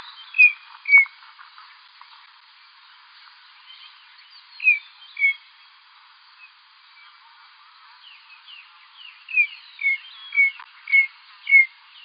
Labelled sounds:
Pale Batis (Batis soror)
- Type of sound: call
- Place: Mbatamila, Mecula, Niassa, Mozambique
- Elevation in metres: 500
- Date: 2016-12-08 6:53